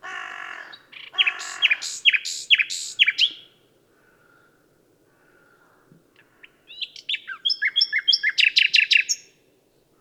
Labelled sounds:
Common Nightingale (Luscinia megarhynchos)
- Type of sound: song